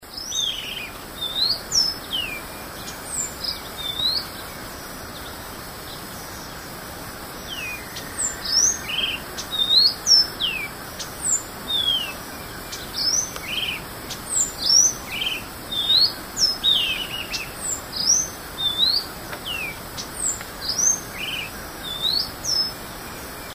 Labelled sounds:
Black-goggled Tanager (Trichothraupis melanops)
- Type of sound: song
- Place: Faz. Tinguá, Brazil
- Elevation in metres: 730
- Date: 2009-02-24 06:00